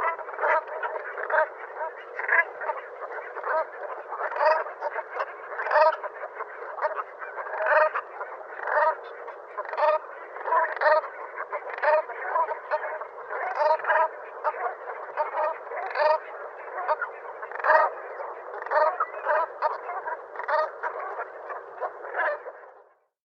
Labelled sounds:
Brant Goose (Branta bernicla)
- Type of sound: call